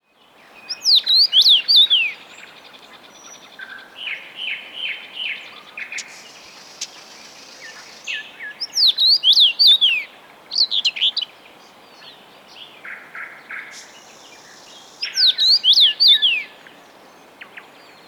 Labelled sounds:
Common Rosefinch (Carpodacus erythrinus)
- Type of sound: song
- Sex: male
- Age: adult
- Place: Vartiokylänlahti, Helsinki, Uusimaa, Finland
- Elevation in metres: 0
- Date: 2022-06-05 07:05